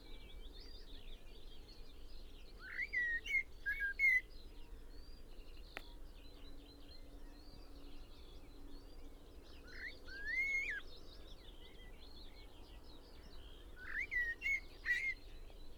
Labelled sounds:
Common Blackbird (Turdus merula)
- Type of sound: song
- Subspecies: merula
- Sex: male
- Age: adult
- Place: Ryedale District (near Weaverthorpe), North Yorkshire, England, United Kingdom
- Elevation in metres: 90
- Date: 2020-05-27 07:41